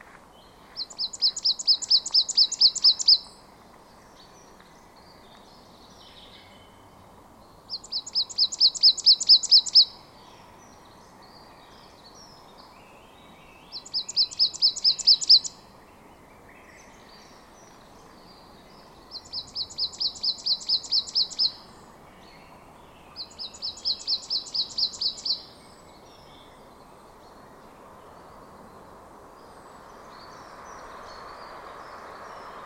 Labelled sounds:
Coal Tit (Periparus ater)
- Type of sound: song
- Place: Österåker, Stockholms län, Sweden
- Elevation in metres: 50
- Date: 2016-04-08 09:00
- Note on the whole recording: Bird seen, but not clearly. It's one of the black-and-white tits, i.e. an unusual sounding Coal tit or an unusual sounding Marsh tit. Mixed forest. The bird sat only in Spruce trees. It had a large black bib, indicating that it probably is a Coal tit, but I need input from others to tell for sure. Song similar to XC266565, which is a Coal Tit, so it's now changed from Unknown